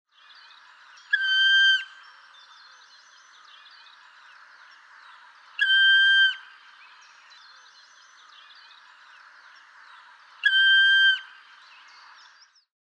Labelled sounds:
Black Woodpecker (Dryocopus martius)
- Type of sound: call
- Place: Drongengoedbos, Ursel, Oost-Vlaanderen, Belgium
- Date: 2011-04-23